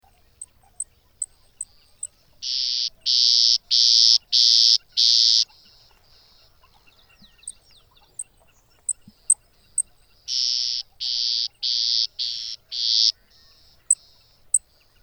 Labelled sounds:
Clay-colored Sparrow (Spizella pallida)
- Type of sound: call, song
- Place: Lostwood National Wildlife Refuge, Burke Co., North Dakota, United States
- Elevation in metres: 700
- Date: 2012-06-08 05:05
- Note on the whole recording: natural vocalization from a bird in an area of short shrubs in weeds in the midst of tall grass prairie and prairie potholes